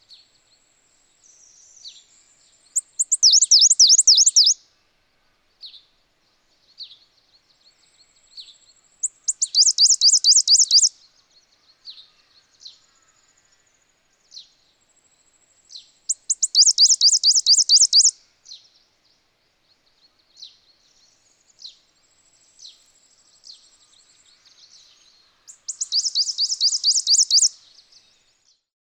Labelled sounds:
Western Crowned Warbler (Phylloscopus occipitalis)
- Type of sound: call